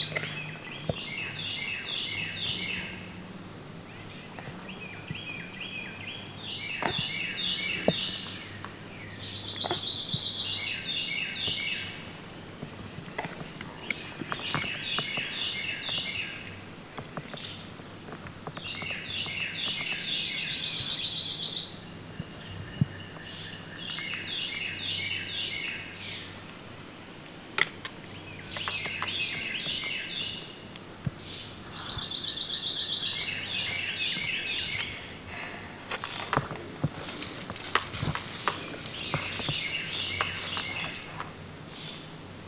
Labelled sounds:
Pine Warbler (Setophaga pinus)
- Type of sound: song